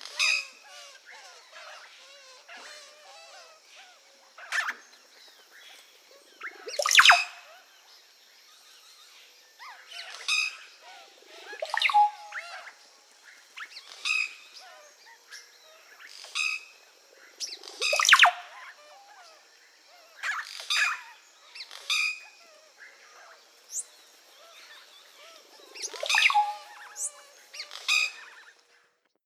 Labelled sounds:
Russet-backed Oropendola (Psarocolius angustifrons)
- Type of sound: song